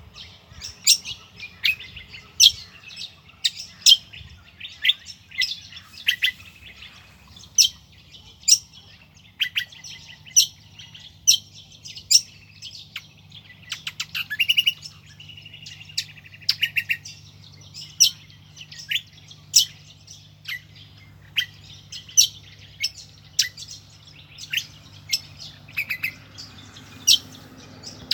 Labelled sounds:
Brown Honeyeater (Lichmera indistincta)
- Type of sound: song